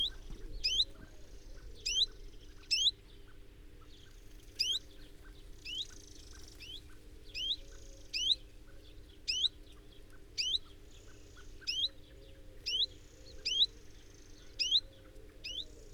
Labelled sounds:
Common Chiffchaff (Phylloscopus collybita)
- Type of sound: call
- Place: Ryedale District (near Helperthorpe), North Yorkshire, England, United Kingdom
- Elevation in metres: 80
- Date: 2016-07-17 06:09
- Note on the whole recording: Chiffchaff call and song ... not filtered ... parabolic ... background noise